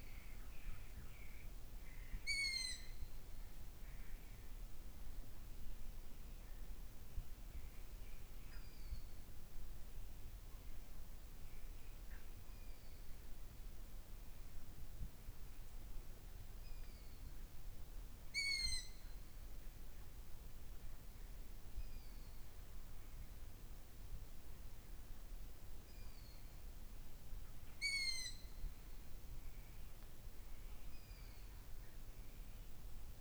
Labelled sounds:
Long-eared Owl (Asio otus)